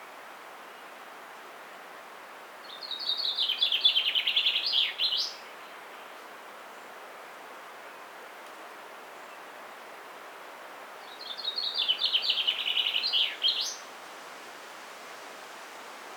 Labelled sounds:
Common Chaffinch (Fringilla coelebs)
- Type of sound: song